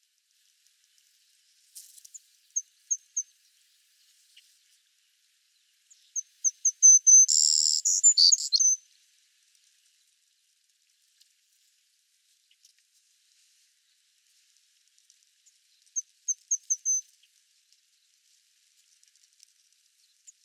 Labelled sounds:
Savannah Sparrow (Passerculus sandwichensis)
- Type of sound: song